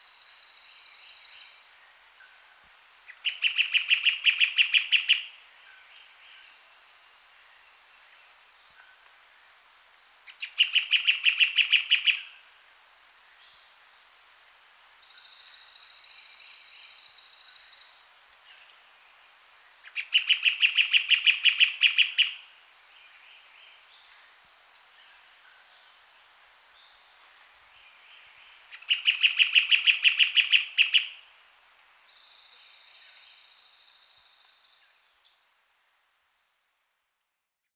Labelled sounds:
White-collared Foliage-gleaner (Anabazenops fuscus)
- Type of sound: alarm call